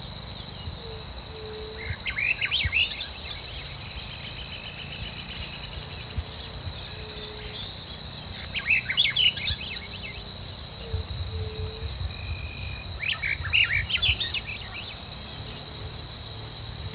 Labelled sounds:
Swainson's Thrush (Catharus ustulatus)